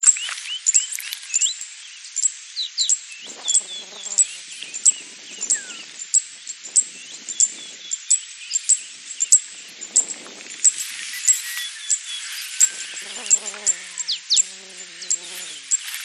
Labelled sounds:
Zitting Cisticola (Cisticola juncidis)
- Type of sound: call
- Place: Kolwezi, Katanga, Congo (Democratic Republic)
- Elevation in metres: 1300
- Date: 2017-11-11 08:00
- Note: Lake shore. bird flying about 10 m above shore, near miombo scrub habitat